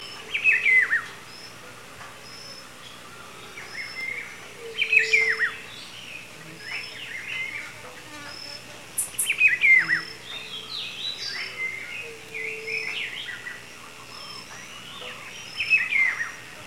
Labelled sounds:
Rufous-browed Peppershrike (Cyclarhis gujanensis)
- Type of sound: song
- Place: Rancho Cielito, Tamaulipas 100 -, Mexico
- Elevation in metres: 1000
- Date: 2000-06-04 08:00